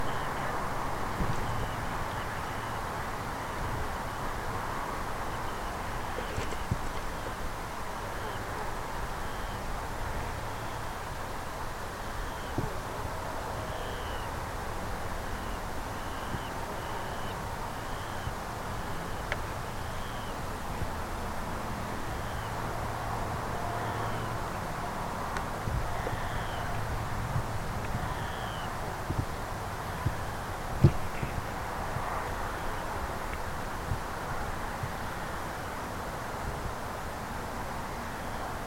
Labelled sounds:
Ocellated Crake (Micropygia schomburgkii)
- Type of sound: duet
- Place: Estação Ecológica Estadual do Cercadinho, Belo Horizonte, Minas Gerais, Brazil
- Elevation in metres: 1215
- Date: 2017-08-13 11:00
- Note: Two birds? Two sound types. Habitat: grassland